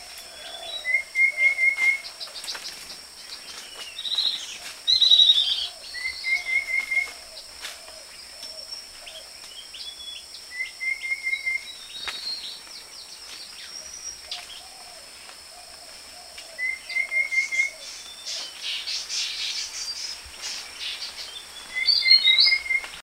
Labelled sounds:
Buff-chested Babbler (Cyanoderma ambiguum)